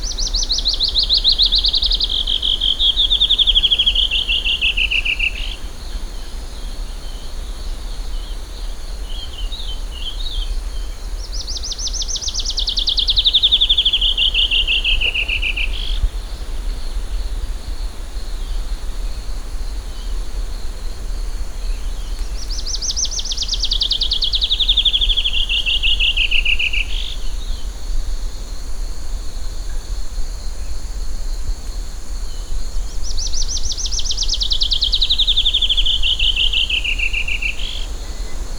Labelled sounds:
Stripe-throated Jery (Neomixis striatigula)
- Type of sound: song